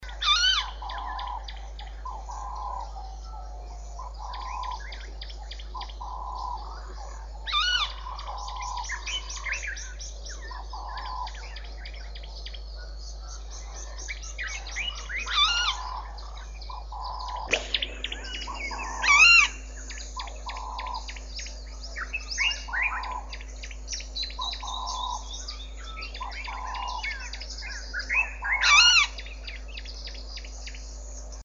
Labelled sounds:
Golden-tailed Woodpecker (Campethera abingoni)
- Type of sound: call
- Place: South Luangwa National Park Home, Zambia
- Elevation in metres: 510
- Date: 2005-04-06 09:00